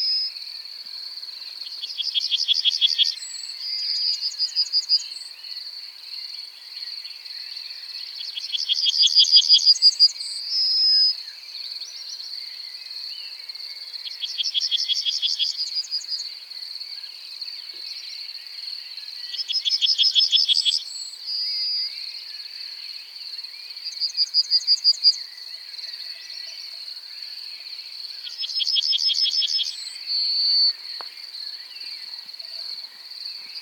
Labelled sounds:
Yellowhammer (Emberiza citrinella)
- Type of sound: song